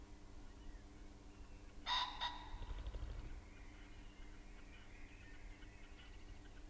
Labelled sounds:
Common Pheasant (Phasianus colchicus)
- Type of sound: call
- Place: Great Britain (near Helperthorpe), North Yorkshire, England, United Kingdom
- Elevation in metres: 80
- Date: 2019-03-25 04:55